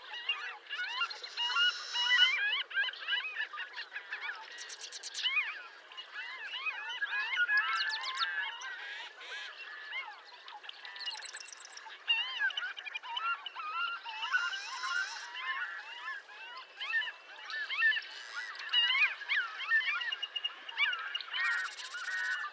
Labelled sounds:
Franklin's Gull (Leucophaeus pipixcan)
- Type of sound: call